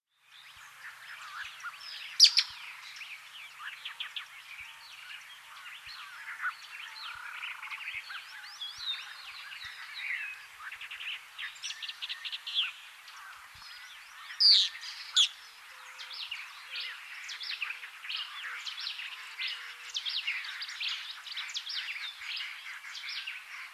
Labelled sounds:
Tumbesian Tyrannulet (Phaeomyias tumbezana)
- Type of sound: call
- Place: El Limon, Lambayeque, Peru
- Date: 2007-12-25 10:45
- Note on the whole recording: ID certainty 100%. (Archiv. tape 521 side A track 140 seq. A)